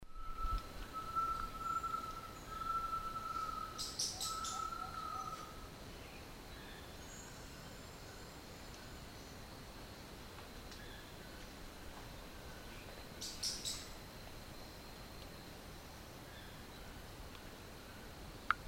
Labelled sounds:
Great Tinamou (Tinamus major)
- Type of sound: song
- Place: Parque Nacional Patuca, Las Marías Abajo forest patch, Olancho, Honduras
- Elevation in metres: 340
- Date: 2014-04-17 09:30
- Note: Recording begins midway through the song cycle. Habitat is tropical rain forest